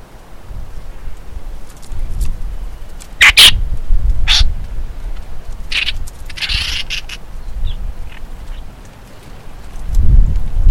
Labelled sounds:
Bokikokiko (Acrocephalus aequinoctialis)
- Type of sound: song